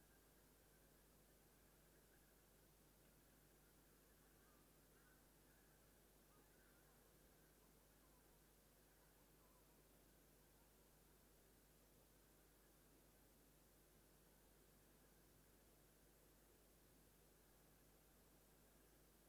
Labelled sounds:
Pink-footed Goose (Anser brachyrhynchus)
- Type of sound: nocturnal flight call